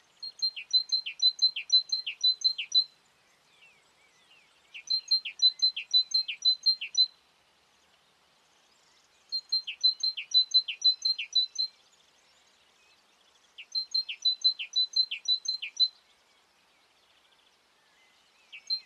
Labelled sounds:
Great Tit (Parus major)
- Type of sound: song